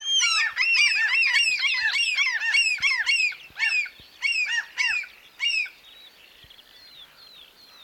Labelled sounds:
Common Gull (Larus canus)
- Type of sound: call
- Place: Haeska, Haapsalu City, Lääne maakond, Estonia
- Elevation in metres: 10
- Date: 2022-05-24 07:00